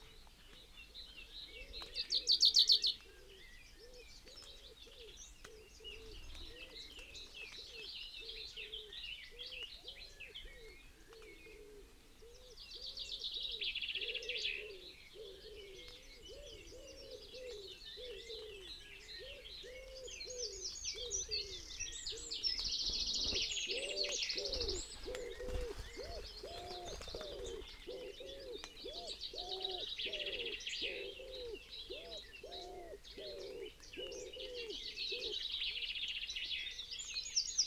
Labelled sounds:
Common Chaffinch (Fringilla coelebs)
- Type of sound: song